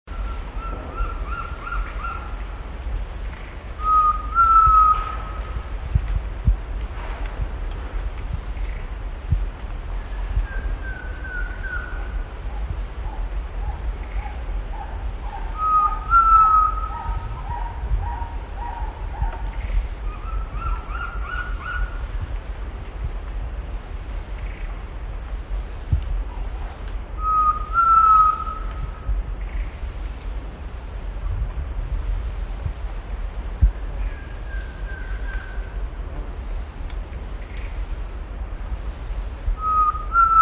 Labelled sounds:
Elusive Antpitta (Grallaria eludens)
- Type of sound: call, song
- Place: Manu Wildlife Centre, Madre de Dios, Peru
- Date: 2000-06-30 10:11